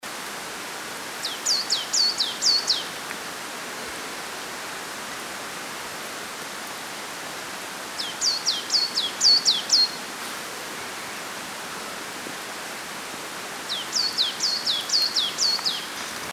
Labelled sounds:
Coal Tit (Periparus ater)
- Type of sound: song
- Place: Vyborgsky District, Leningradskaya oblast', Russian Federation
- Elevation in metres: 40
- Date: 2018-03-29 16:00